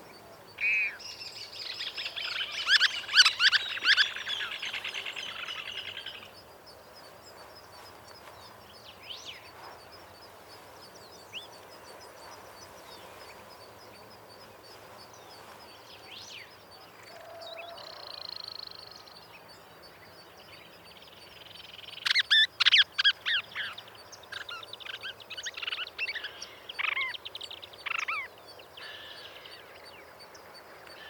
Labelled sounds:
Suiriri Flycatcher (Suiriri suiriri)